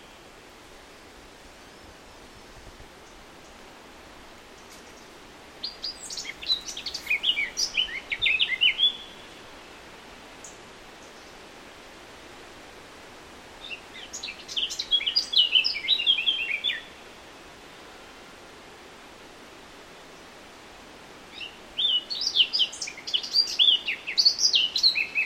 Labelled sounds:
Eurasian Blackcap (Sylvia atricapilla)
- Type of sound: song